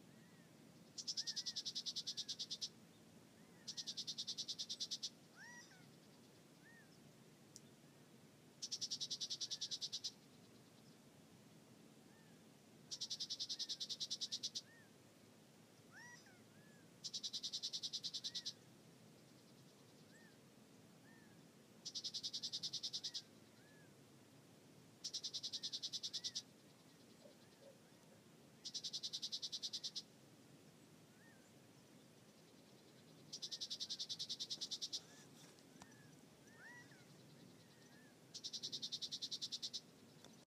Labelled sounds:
Black-tailed Gnatcatcher (Polioptila melanura)
- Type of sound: song